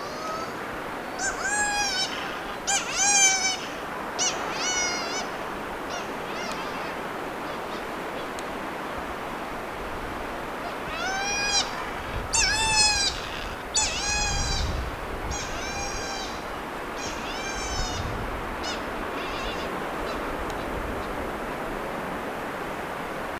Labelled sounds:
Pink-footed Shearwater (Ardenna creatopus)
- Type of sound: call